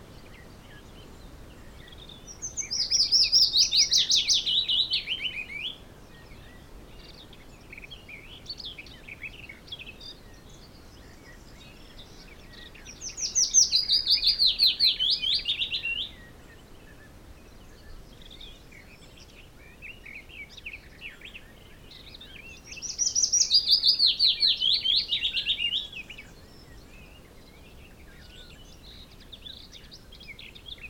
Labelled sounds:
Willow Warbler (Phylloscopus trochilus)
- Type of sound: song